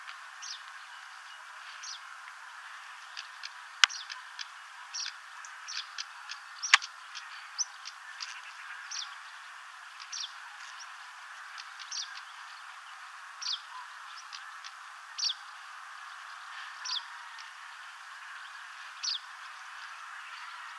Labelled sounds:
Tawny Pipit (Anthus campestris)
- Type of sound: flight call
- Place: Albussac, Corrèze, Nouvelle-Aquitaine, France
- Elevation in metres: 500
- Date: 2020-08-27 07:53